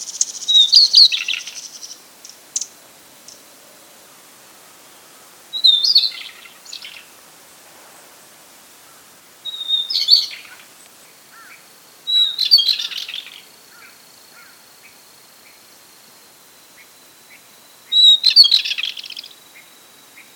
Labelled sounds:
Taiwan Shortwing (Brachypteryx goodfellowi)
- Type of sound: song